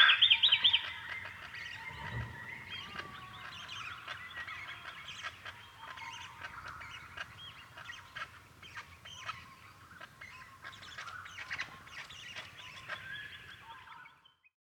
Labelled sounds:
White-browed Babbler (Pomatostomus superciliosus)
- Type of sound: call